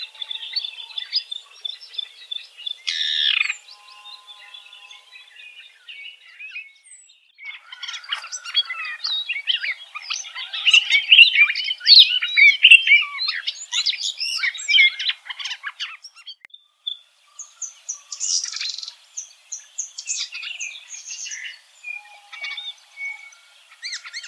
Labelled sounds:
Icterine Warbler (Hippolais icterina)
- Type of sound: song